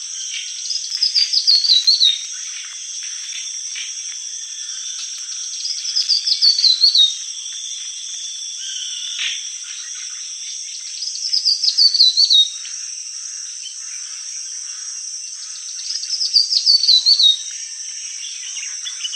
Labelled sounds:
Green Crombec (Sylvietta virens)
- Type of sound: song
- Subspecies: flaviventris
- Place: Antwikwaa, Ghana
- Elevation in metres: 150
- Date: 2012-03-11 7:07